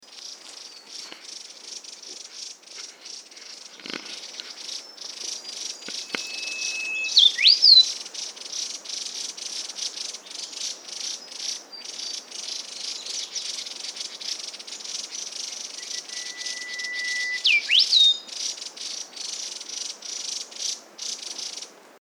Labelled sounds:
Brown-flanked Bush Warbler (Horornis fortipes)
- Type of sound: ? song
- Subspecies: davidianus
- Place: Longcanggou, Yingjing, Sichuan, China
- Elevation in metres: 1600
- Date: 2013-05-25 17:46